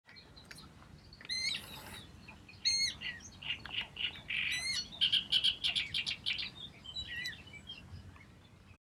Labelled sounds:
Eurasian Coot (Fulica atra)
- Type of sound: song
- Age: juvenile
- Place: Tenero, Locarno, Ticino, Switzerland
- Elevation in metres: 190
- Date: 2017-05-30 10:00